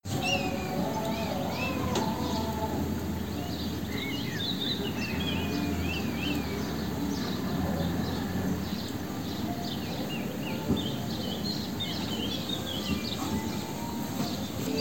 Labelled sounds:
Red Kite (Milvus milvus)
- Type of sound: song
- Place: Cuenca Alta del Manzanares (near Miraflores de la Sierra), Madrid, Comunidad de Madrid, Spain
- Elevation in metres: 1000
- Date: 2020-05-17 9:48